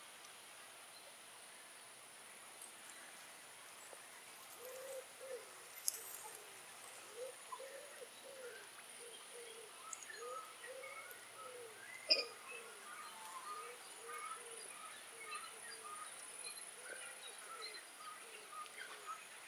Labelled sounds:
Water Rail (Rallus aquaticus)
- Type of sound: call